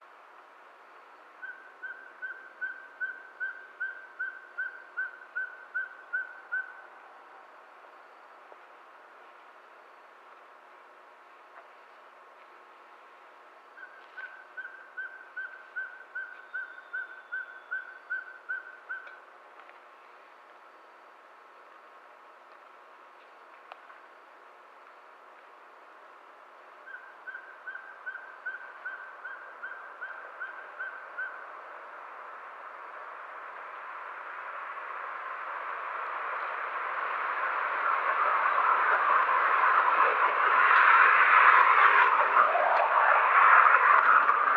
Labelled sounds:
Ferruginous Pygmy Owl (Glaucidium brasilianum)
- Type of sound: song
- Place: Xalapa Enríquez, Xalapa, Veracruz, Mexico
- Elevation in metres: 1400
- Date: 2009-04-11 05:30